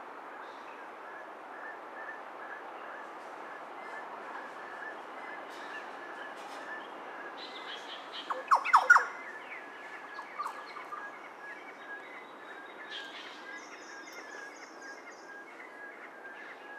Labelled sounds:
Green Oriole (Oriolus flavocinctus)